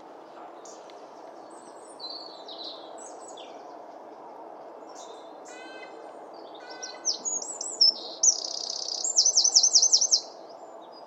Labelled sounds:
Eurasian Wren (Troglodytes troglodytes)
- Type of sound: song